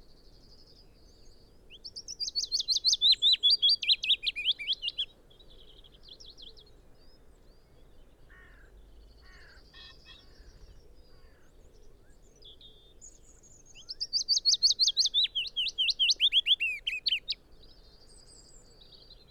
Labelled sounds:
Willow Warbler (Phylloscopus trochilus)
- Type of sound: song